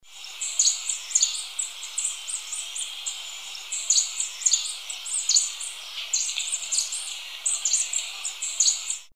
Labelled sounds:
Marble-faced Bristle Tyrant (Pogonotriccus ophthalmicus)
- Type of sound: call
- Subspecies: ophthalmicus
- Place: Nariño: La Planada, Colombia
- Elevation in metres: 1850
- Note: Moore et al. 2013: Bird Sounds of Ecuador DVD. In territorial dispute? First call looped twice